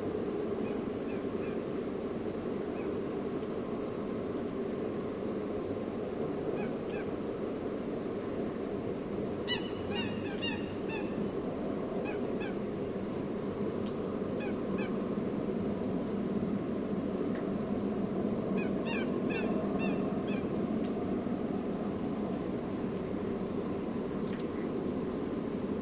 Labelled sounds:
Eurasian Coot (Fulica atra)